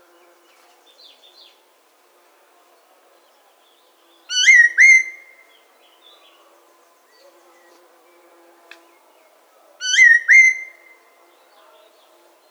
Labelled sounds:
Spotted Laughingthrush (Ianthocincla ocellata)
- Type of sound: song